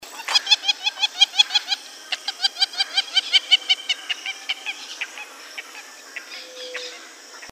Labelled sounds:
Wattled Jacana (Jacana jacana)
- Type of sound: call
- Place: Quistacocha, Loreto, Peru
- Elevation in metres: 150
- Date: 2009-12-27 08:20
- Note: calls from a flushing bird